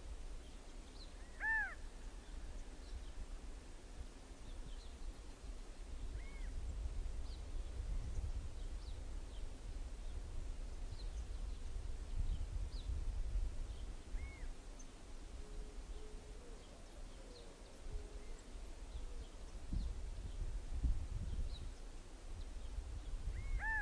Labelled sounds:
California Quail (Callipepla californica)
- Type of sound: song